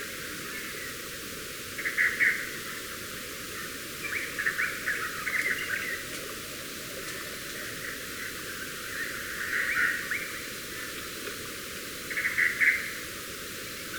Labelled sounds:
Little Greenbul (Eurillas virens)
- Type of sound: song